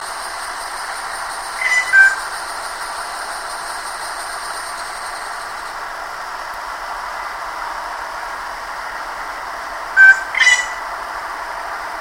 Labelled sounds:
Bornean Treepie (Dendrocitta cinerascens)
- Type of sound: call
- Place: Sabah; Mt. Kinabalu National Park, Malaysia
- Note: Previously published on AVoCet as AV5047. Certainty: 100%. ID determined by: not specifically indicated; recordist normally sees birds recorded and indicates if any question. GPS: estimate from Google Earth. could be song Narration sounds fast. Recorded Jul 1989